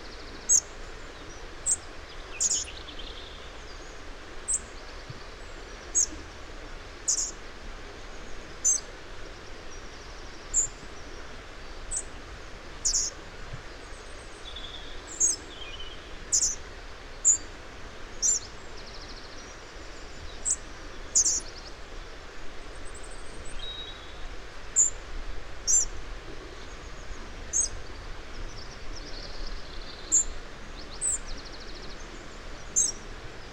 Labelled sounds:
Spotted Flycatcher (Muscicapa striata)
- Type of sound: song